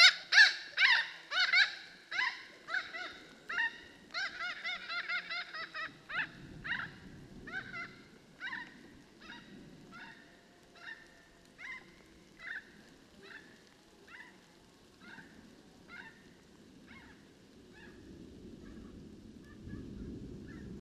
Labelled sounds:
Thick-billed Parrot (Rhynchopsitta pachyrhyncha)
- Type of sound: call